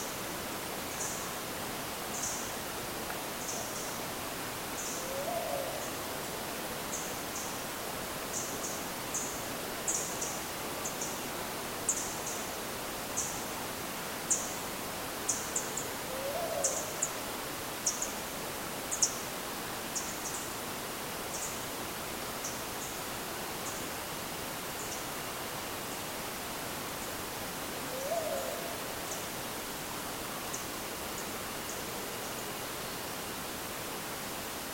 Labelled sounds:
African Wood Owl (Strix woodfordii)
- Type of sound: call